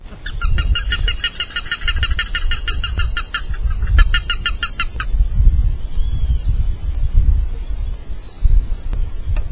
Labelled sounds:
Plumbeous Ibis (Theristicus caerulescens)
- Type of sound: song
- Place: Rocha, Uruguay
- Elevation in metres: 10